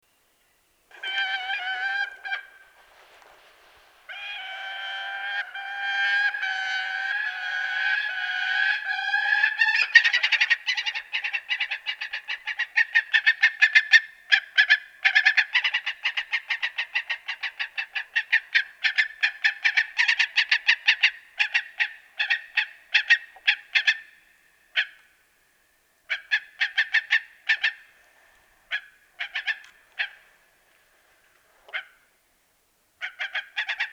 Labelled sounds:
Gyrfalcon (Falco rusticolus)
- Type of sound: call
- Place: Windy Pass, Dempster Highway KM 158, Yukon, Canada
- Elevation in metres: 650
- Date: 2014-06-06 13:30
- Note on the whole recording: natural vocalization; calls from an adult gray-phase bird near its nest on a tall roadside cliff. The initial calls are given as it dives from a tall spire above the nest, and then the chattering calls were all given from on the nest. It gives some of the subsequent screams from on the nest before taking off again, calling in flight, and going back up to the spire where it had started out. The last series of calls are given as it lands on the spire